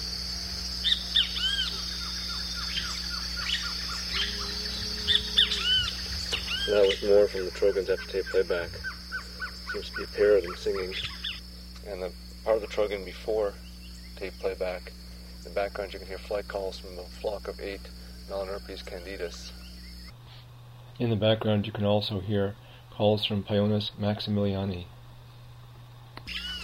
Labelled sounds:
Blue-crowned Trogon (Trogon curucui)
- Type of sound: song